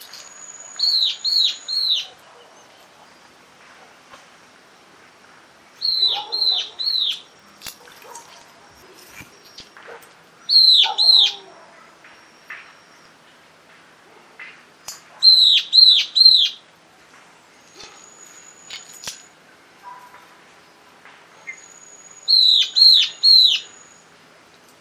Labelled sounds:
Euler's Flycatcher (Lathrotriccus euleri)
- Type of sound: song
- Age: adult
- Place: Reserva do Setor Sítio de Recreio Caraíbas-Goiânia, Goiás, Brazil
- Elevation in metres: 750
- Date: 2021-05-26 17:47